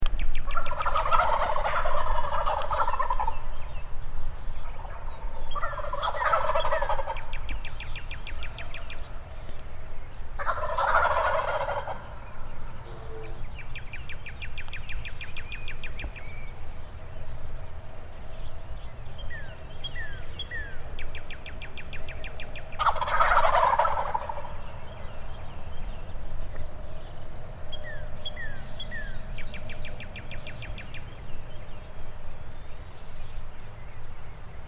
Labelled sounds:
Wild Turkey (Meleagris gallopavo)
- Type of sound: song
- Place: Konza Prairie Nature Preserve, Riley County, Kansas, United States
- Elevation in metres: 320
- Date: 2017-05-12 05:45
- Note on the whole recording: Chorus gobbles from birds in heavily wooded area along McDowell Creek at first light